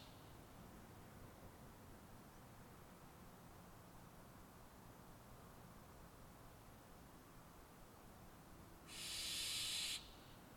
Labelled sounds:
Western Barn Owl (Tyto alba)